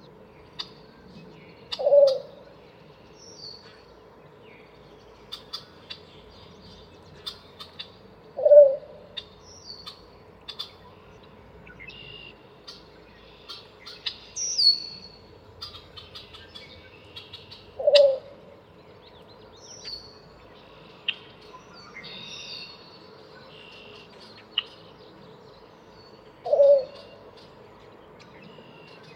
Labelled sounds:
Least Bittern (Ixobrychus exilis)
- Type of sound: call